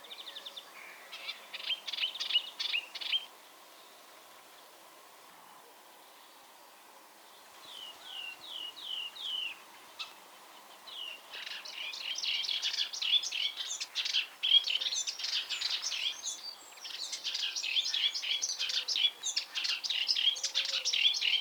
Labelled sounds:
Melodious Warbler (Hippolais polyglotta)